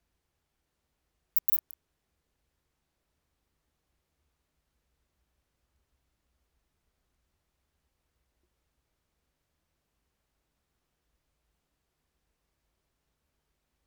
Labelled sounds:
Cyprian Plump Bush-cricket (Isophya mavromoustakisi)
- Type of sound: calling song